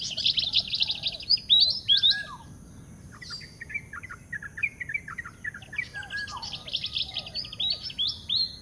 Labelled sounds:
Malaysian Pied Fantail (Rhipidura javanica)
- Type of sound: song
- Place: Kranji Marshes, Singapore
- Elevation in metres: 10
- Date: 2023-03-19 07:13
- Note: A pair was seen